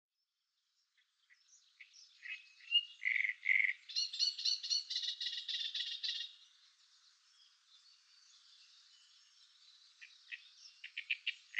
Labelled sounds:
Great Reed Warbler (Acrocephalus arundinaceus)
- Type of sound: song
- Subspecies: arundinaceus
- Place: Heikant, Hulst, Zeeland, Netherlands
- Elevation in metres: 0
- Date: 2023-06-09 07:11